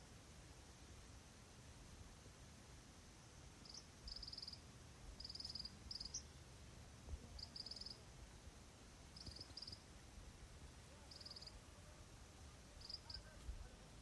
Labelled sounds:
Plain Prinia (Prinia inornata)
- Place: Shangrao Shi, Jiangxi Sheng, China
- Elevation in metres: 70
- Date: 2021-02-18 10:00